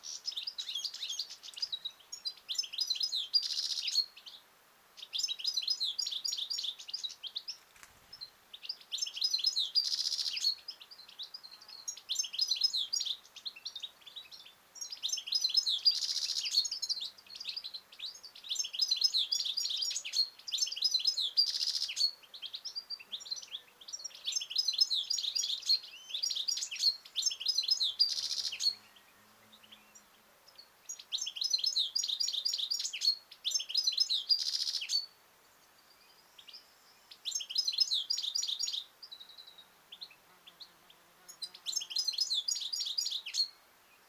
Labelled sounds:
European Goldfinch (Carduelis carduelis)